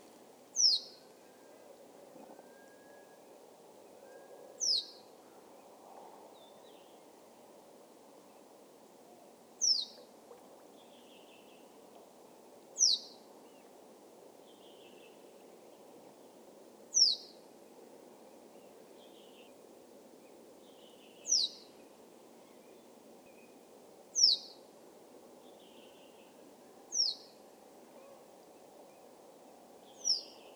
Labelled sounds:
Common Reed Bunting (Emberiza schoeniclus)
- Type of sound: call
- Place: Brånsjön, Vännäs, Västerbotten County, Sweden
- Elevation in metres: 70
- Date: 2017-05-06 20:00